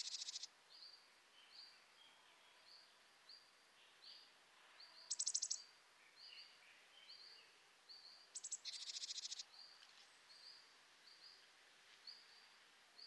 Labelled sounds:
Great Tit (Parus major)
- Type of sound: call